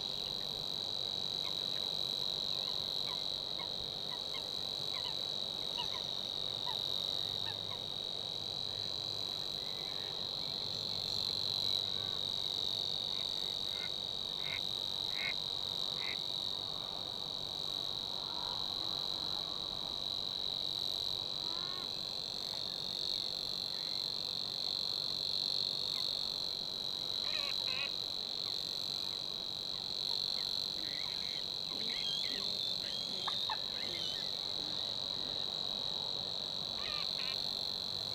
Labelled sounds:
Savi's Warbler (Locustella luscinioides)
- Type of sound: song